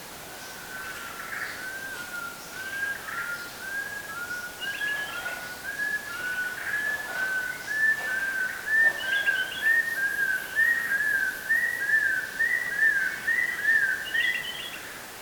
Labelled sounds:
Barred Long-tailed Cuckoo (Cercococcyx montanus)
- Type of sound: song
- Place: Suni camp, Chita Forest, southern Udzungwa Scarp, Tanzania
- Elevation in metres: 1502
- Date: 2019-07-10 18:40